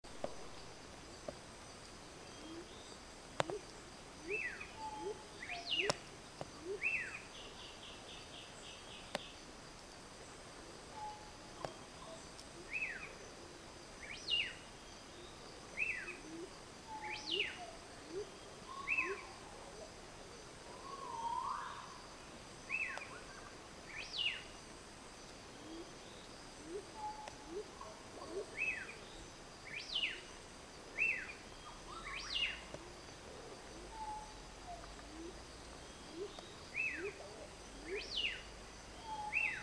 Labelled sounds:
Black-winged Monarch (Monarcha frater)
- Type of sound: call
- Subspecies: canescens
- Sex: male
- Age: adult
- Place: Greenhoose forest Lockhart, Cook Shire, Queensland, Australia
- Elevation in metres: 40
- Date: 2022-12-13 06:30
- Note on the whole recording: A lone male moving over about a 100 m square area and calling quite well, playback just briefly